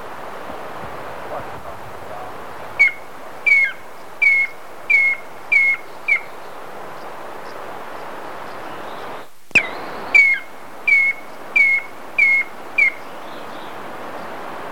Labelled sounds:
Muisca Antpitta (Grallaria rufula)
- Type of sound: song